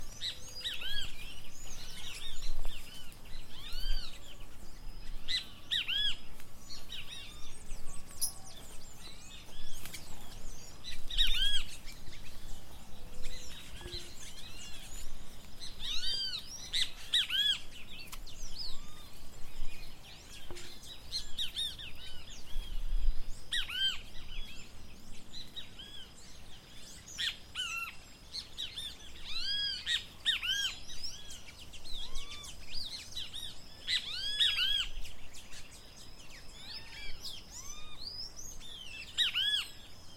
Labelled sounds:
Great Kiskadee (Pitangus sulphuratus)
- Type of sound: song
- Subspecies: maximiliani
- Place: Chico Mendes City Park - RJ, Brazil
- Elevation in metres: 0
- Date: 2015-10-25 08:00